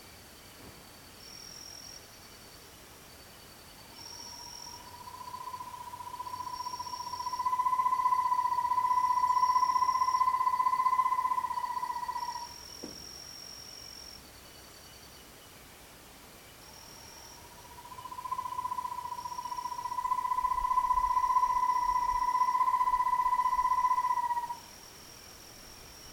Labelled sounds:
Buff-fronted Owl (Aegolius harrisii)
- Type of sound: song